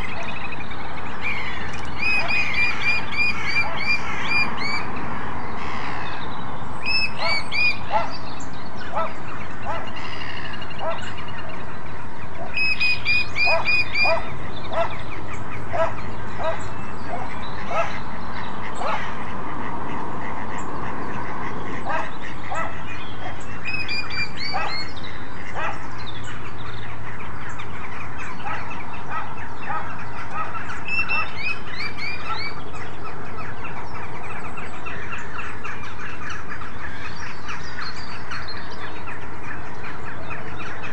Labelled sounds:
Little Grebe (Tachybaptus ruficollis)
- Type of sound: call